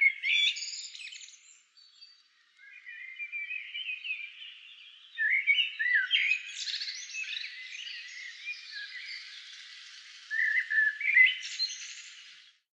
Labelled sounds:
Common Blackbird (Turdus merula)
- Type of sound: song